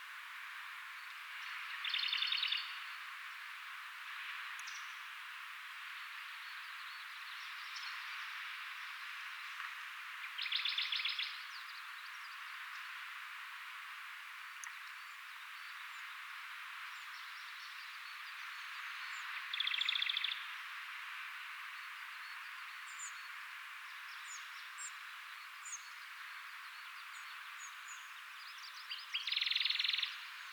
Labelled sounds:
Radde's Warbler (Phylloscopus schwarzi)
- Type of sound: song